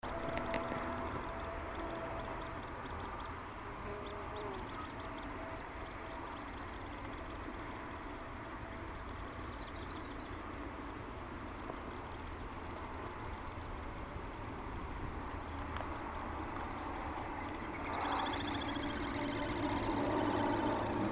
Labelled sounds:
Little Grebe (Tachybaptus ruficollis)
- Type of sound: call
- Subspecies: ruficollis
- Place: Constantine, Algeria
- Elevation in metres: 950
- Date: 2018-08-23 10:30
- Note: An odd call being given by several individuals on a small lake here, but none in obviously juvenile plumage